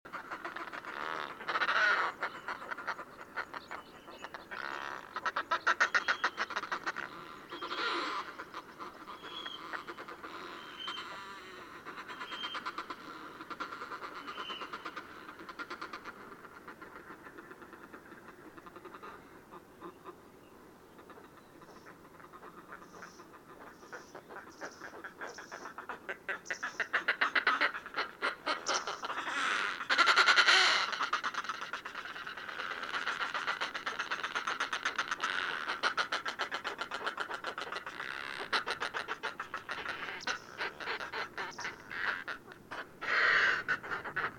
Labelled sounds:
Northern Fulmar (Fulmarus glacialis)
- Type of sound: Call
- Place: Heimaey, Vestmannaeyjar, Iceland
- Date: 2011-06-03 06:25